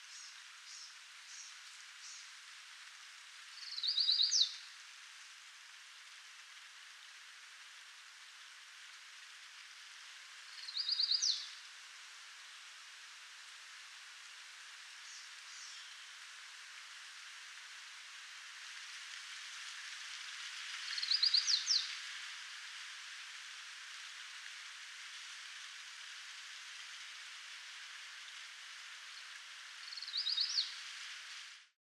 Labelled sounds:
Colima Warbler (Leiothlypis crissalis)
- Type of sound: song